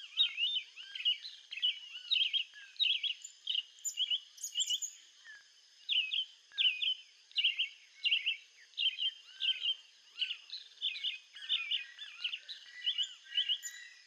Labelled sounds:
Black-billed Thrush (Turdus ignobilis)
- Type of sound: song